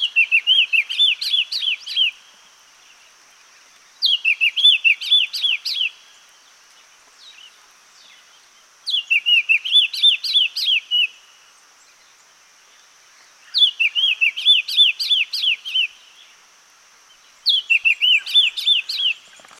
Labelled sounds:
White-browed Scrub Robin (Cercotrichas leucophrys)
- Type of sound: song